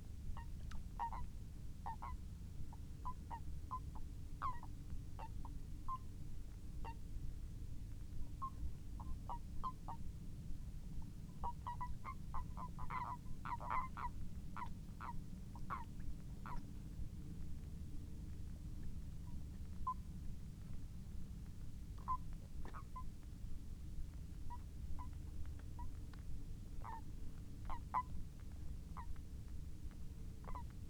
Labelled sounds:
Common Toad (Bufo bufo)
- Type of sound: advertisement call